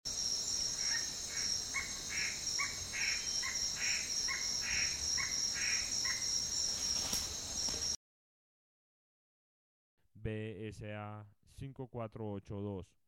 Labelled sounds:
Grey Antbird (Cercomacra cinerascens)
- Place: PNN Chiribiquete, cunaré- Amú, Colombia
- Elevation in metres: 350
- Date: 2001-01-02